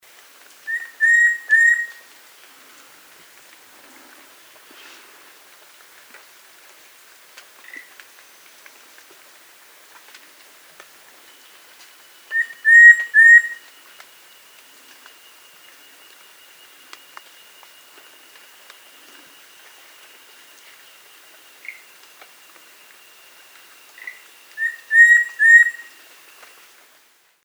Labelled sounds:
Yellow-breasted Antpitta (Grallaria flavotincta)
- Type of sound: song
- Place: Montezuma Peak Road, Pueblo Rico, Risaralda, W Andes - Tatama National Park, Colombia
- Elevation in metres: 2350
- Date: 2012-04-22 09:25
- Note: Montane forest. After playback